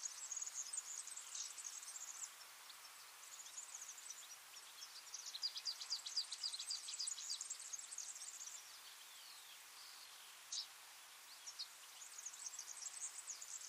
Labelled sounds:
European Serin (Serinus serinus)